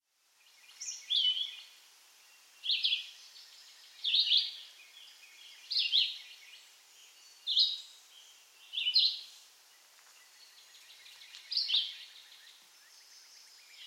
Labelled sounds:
Red-eyed Vireo (Vireo olivaceus)
- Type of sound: song
- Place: Oak Hill, Davidson County, Tennessee, United States
- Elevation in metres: 240
- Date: 2015-05-15 12:00
- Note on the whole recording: Recorded from approx 25ft away. Bird was about 25 ft from ground in deciduous tree